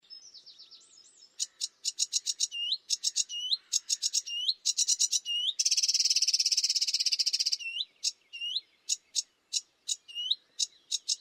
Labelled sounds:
Sedge Warbler (Acrocephalus schoenobaenus)
- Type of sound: song
- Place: Bashall Eaves, Clitheroe, Lancashire, England, United Kingdom
- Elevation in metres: 80
- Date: 2020-06-18 04:30